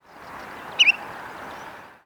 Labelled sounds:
Spotted Redshank (Tringa erythropus)
- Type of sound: flight call
- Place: Salinas da Fuseta (leste), Olhão, Faro District, Portugal
- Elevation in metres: 0
- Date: 2022-09-02 07:44